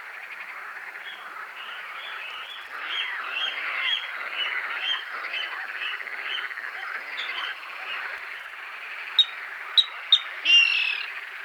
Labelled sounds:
Water Rail (Rallus aquaticus)
- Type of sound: call